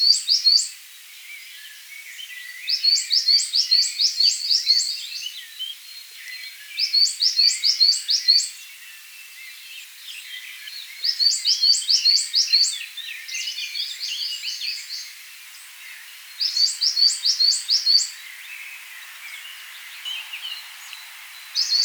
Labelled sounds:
Coal Tit (Periparus ater)
- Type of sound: song